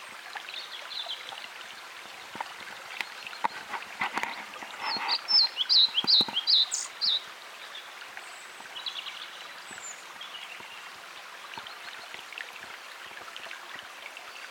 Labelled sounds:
European Pied Flycatcher (Ficedula hypoleuca)
- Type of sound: song